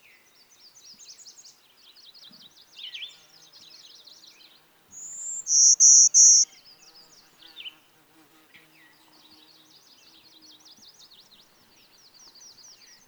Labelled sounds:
Golden-winged Warbler (Vermivora chrysoptera)
- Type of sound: song